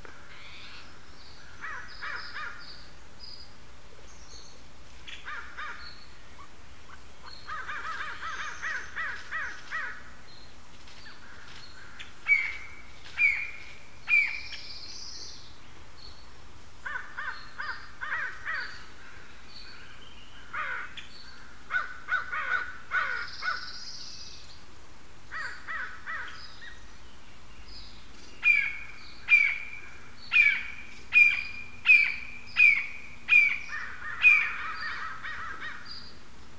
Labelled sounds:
Red-shouldered Hawk (Buteo lineatus)
- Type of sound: Call